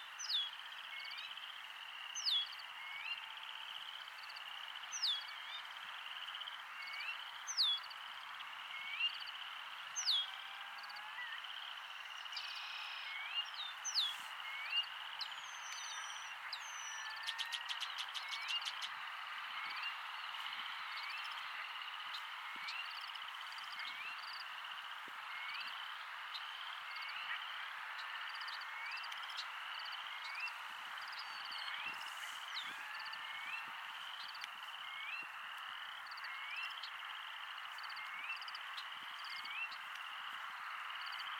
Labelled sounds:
Sora (Porzana carolina)
- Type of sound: song